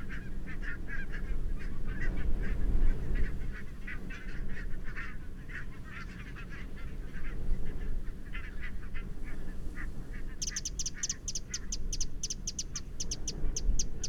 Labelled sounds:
Barnacle Goose (Branta leucopsis)